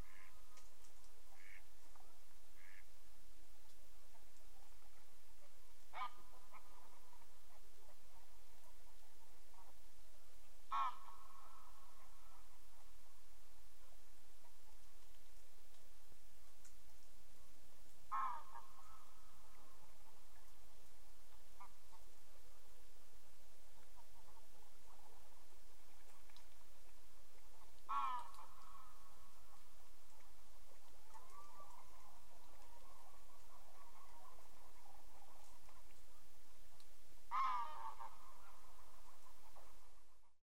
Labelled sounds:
Greylag Goose (Anser anser)
- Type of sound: call